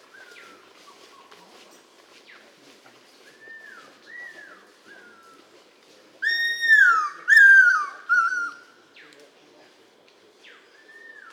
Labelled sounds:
Cuckoo Roller (Leptosomus discolor)
- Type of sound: song